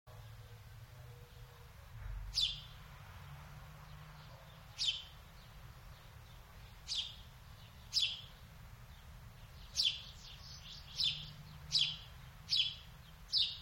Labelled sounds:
House Sparrow (Passer domesticus)
- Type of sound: call, flight call, song
- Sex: female, male
- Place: oualidia, el jadida, marruecos, Morocco
- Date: 2017-06-21